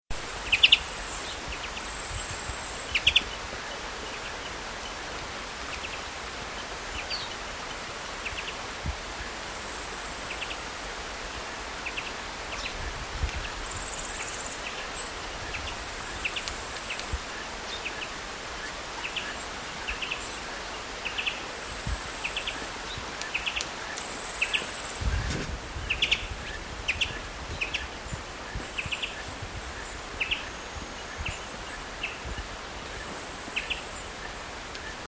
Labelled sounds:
Tooth-billed Tanager (Piranga lutea)
- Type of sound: call
- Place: Las Minas Trail (Pacific), Cocle Province, Panama
- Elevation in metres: 700
- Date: 2008-08-23 10:00